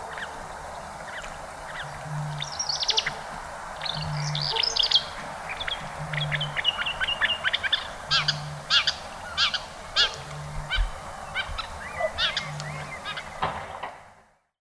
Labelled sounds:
Marsh Warbler (Acrocephalus palustris)
- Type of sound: song